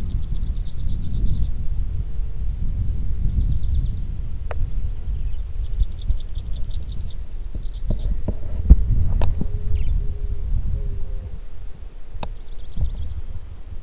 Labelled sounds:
Greater Yellow Finch (Sicalis auriventris)
- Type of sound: song